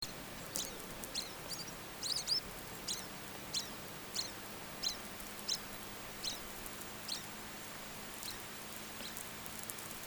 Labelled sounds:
Lesser Whistling Duck (Dendrocygna javanica)
- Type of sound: call
- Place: saldi pond, India
- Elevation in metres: 10
- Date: 2011-10-04